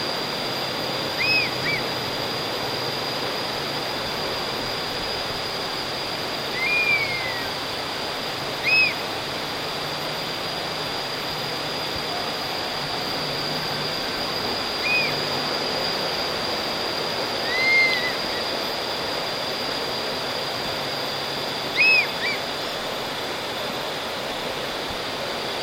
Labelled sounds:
Crested Serpent Eagle (Spilornis cheela)
- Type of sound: call, flight call
- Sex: female, male
- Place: Carita, Kabupaten Pandeglang, Banten, Indonesia
- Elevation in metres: 10
- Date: 2015-05-17 10:30